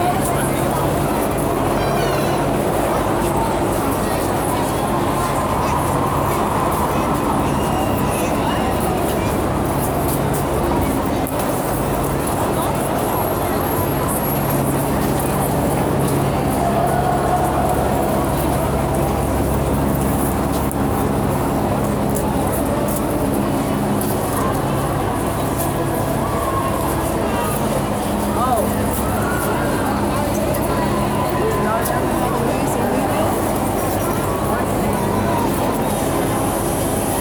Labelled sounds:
Silver Gull (Chroicocephalus novaehollandiae)
- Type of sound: call